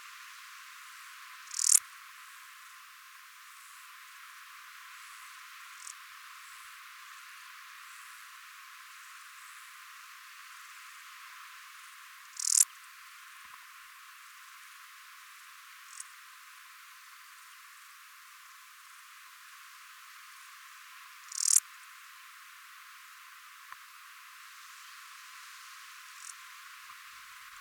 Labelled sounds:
Stal's Saddle Bush-cricket (Lluciapomaresius stalii)
- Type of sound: calling song